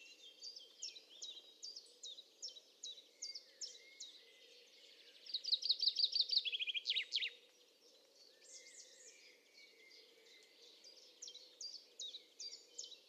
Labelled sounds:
Common Chaffinch (Fringilla coelebs)
- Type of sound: song